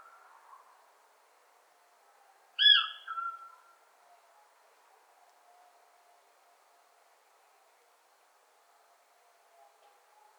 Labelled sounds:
Eurasian Scops Owl (Otus scops)